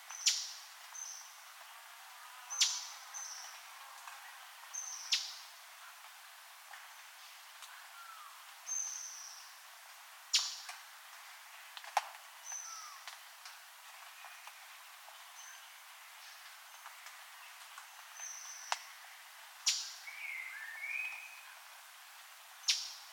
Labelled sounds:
Evergreen Forest Warbler (Bradypterus lopezi)
- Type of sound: call
- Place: Dibililo camp, Mafwemiro forest, Mpwapwa, Dodoma Region, Tanzania
- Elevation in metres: 1972
- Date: 2019-06-24 06:38
- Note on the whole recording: Have cut away species